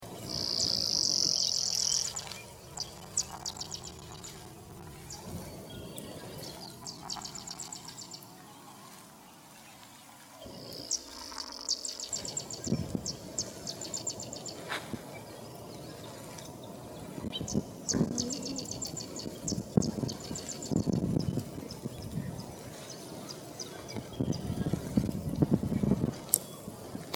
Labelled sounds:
Clay-colored Sparrow (Spizella pallida)
- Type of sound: song
- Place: Riverton Township (near Glyndon), Clay County, Minnesota, United States
- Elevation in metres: 300
- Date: 2021-05-16 10:30